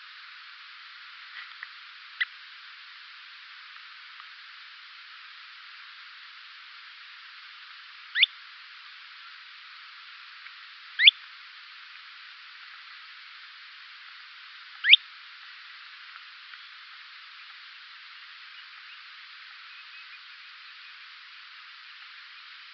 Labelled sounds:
Kentish Plover (Charadrius alexandrinus)
- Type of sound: call